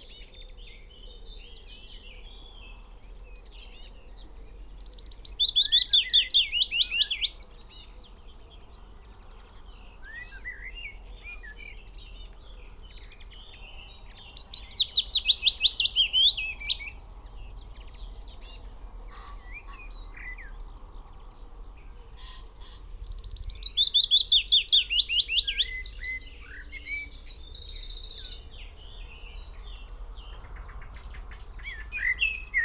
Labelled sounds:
Willow Warbler (Phylloscopus trochilus)
- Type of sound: song